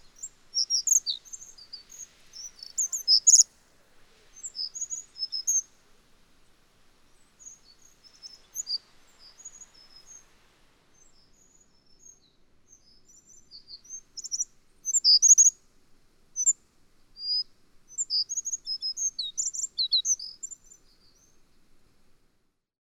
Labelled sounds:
Plumbeous Water Redstart (Phoenicurus fuliginosus)
- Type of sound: song